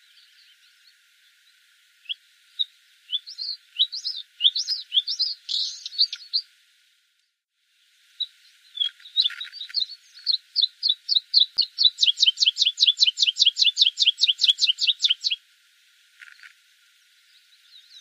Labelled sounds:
Bluethroat (Luscinia svecica)
- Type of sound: song